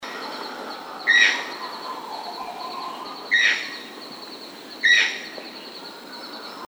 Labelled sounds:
Channel-billed Toucan (Ramphastos vitellinus)
- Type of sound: song
- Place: Reserva Biológica A. Ruschi, ES, Brazil
- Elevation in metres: 850
- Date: 1998-10-27 09:20